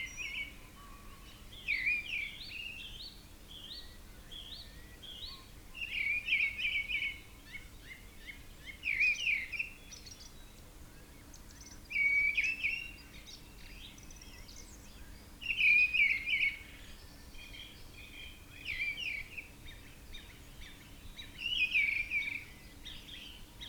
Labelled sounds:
Mistle Thrush (Turdus viscivorus)
- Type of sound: song
- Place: Ryedale District (near Helperthorpe), North Yorkshire, England, United Kingdom
- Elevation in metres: 70
- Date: 2017-03-24 05:35
- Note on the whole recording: Mistle thrush song ... not filtered ... open lavalier mics clipped to hedgerow ... background noise